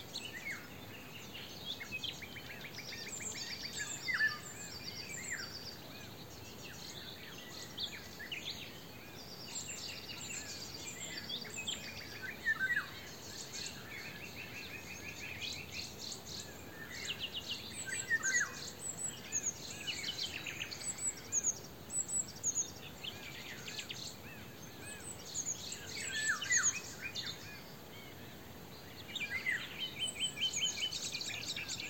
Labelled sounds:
Eurasian Golden Oriole (Oriolus oriolus)